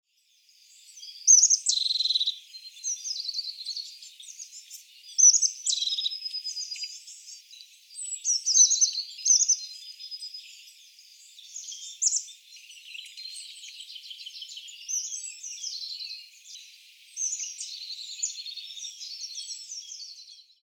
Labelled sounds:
European Crested Tit (Lophophanes cristatus)
- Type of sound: call
- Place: Engelenberg Z, Meijendel, Wassenaar, ZH, Netherlands
- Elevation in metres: 10
- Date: 2014-04-18 06:45